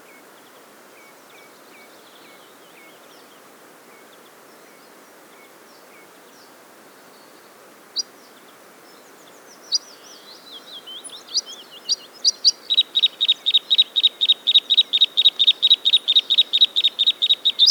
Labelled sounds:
Bluethroat (Luscinia svecica)
- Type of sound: song